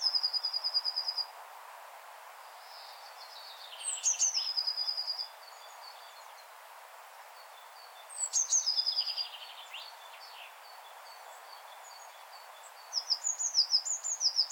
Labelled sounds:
Eurasian Blue Tit (Cyanistes caeruleus)